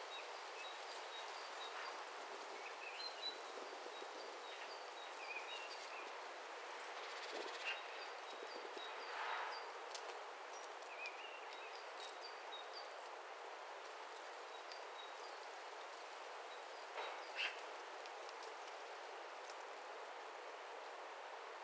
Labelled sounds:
Eurasian Blue Tit (Cyanistes caeruleus)